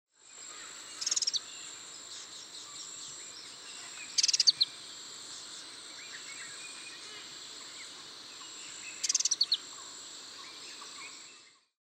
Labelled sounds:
Purple-banded Sunbird (Cinnyris bifasciatus)
- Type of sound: call
- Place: Amani nature reserve, Tanga, Tanzania
- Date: 2019-11-05 07:30
- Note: Call of male bird